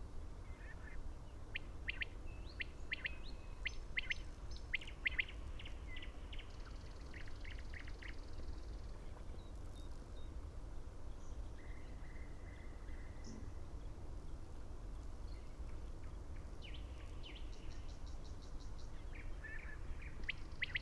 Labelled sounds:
Common Quail (Coturnix coturnix)
- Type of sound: song